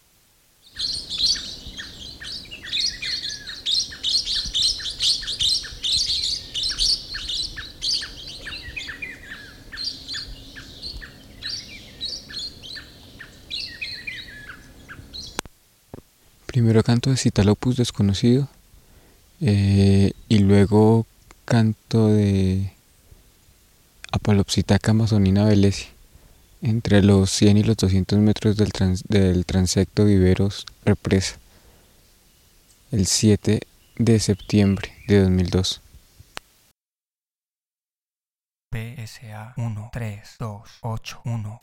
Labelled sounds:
Rusty-faced Parrot (Hapalopsittaca amazonina)
- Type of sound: song
- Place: Reserva Hidrográfica, Forestal, y Parque Ecológico Río Blanco, El Desquite - La Navarra, Manizales, Caldas, Colombia
- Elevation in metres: 2500
- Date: 2002-09-07